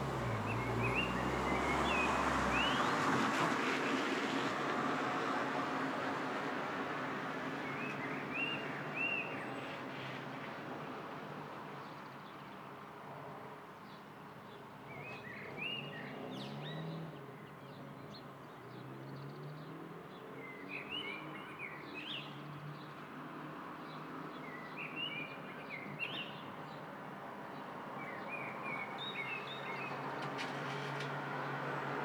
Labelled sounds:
Common Blackbird (Turdus merula)
- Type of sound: song